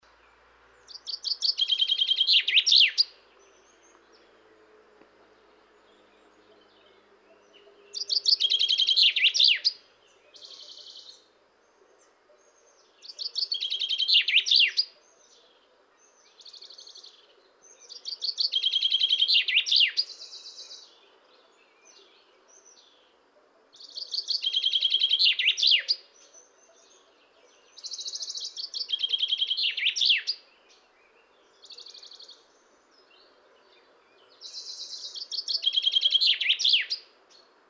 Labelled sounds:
Common Chaffinch (Fringilla coelebs)
- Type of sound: song
- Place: Guixers, El Solsonès, Catalunya, Spain
- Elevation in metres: 1300
- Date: 2019-06-16 11:00